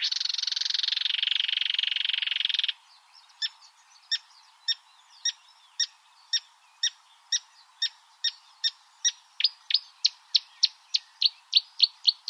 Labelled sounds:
Marsh Warbler (Acrocephalus palustris)
- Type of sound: song